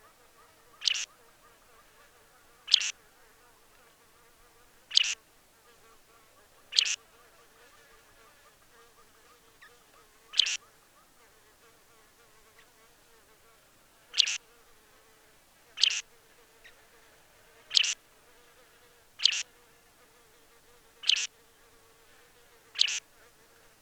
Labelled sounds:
Great Grey Shrike (Lanius excubitor)
- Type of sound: song